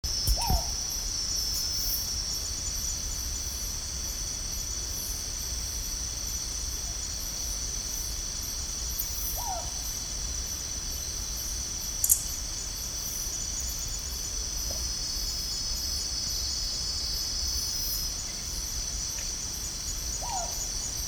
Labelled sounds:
Collared Scops Owl (Otus lettia)
- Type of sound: song
- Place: บ้านลุงสินบ่อนกแก่งกระจาน (near Huai Mae Priang), Kaeng Krachan District, Phetchaburi, Thailand
- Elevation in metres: 160
- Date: 2019-01-08 20:00